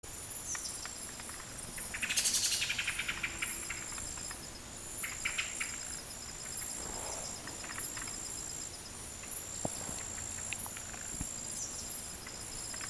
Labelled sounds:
Common Blackbird (Turdus merula)
- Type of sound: alarm call
- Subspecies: aterrimus
- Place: Abchasia, Pizunda, Georgia
- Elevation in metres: 80
- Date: 2014-08-21 06:00